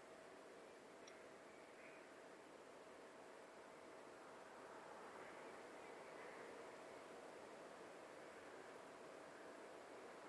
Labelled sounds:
Mallard (Anas platyrhynchos)
- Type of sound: call